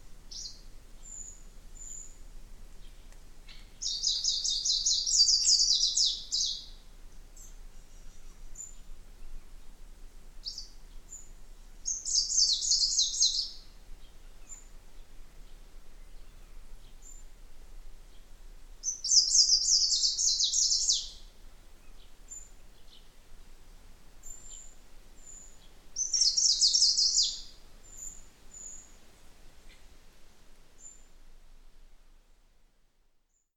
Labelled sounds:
Greenish Warbler (Phylloscopus trochiloides)
- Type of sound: song